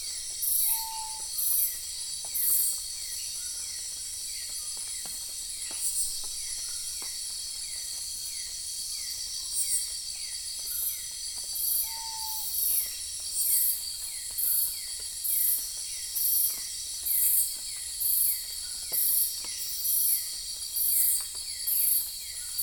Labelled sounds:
Reddish Scops Owl (Otus rufescens)
- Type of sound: call
- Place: Jalan Mungkom, Brunei
- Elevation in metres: 50
- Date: 2019-03-25 19:30